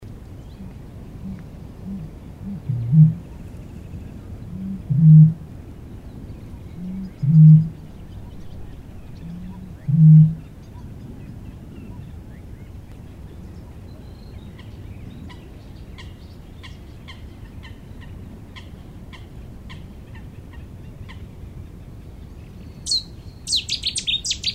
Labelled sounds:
Eurasian Bittern (Botaurus stellaris)
- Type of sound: song
- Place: k2p13, Meijendel, Wassenaar, ZH, Netherlands
- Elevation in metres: 4
- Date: 2011-04-28 21:20